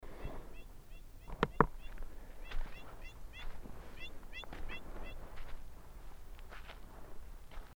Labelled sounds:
Andean Avocet (Recurvirostra andina)
- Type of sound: alarm call
- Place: A 4 km al SW de Abra Pampa, Jujuy, Argentina
- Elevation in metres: 3500
- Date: 2012-02-13 10:00